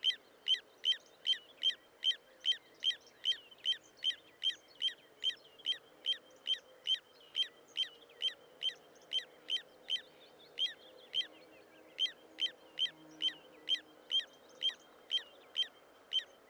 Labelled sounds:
Little Ringed Plover (Charadrius dubius)
- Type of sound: song